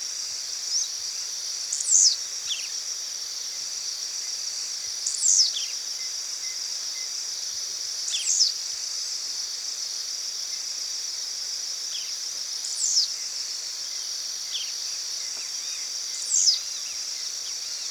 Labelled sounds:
Blue-black Grassquit (Volatinia jacarina)
- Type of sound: song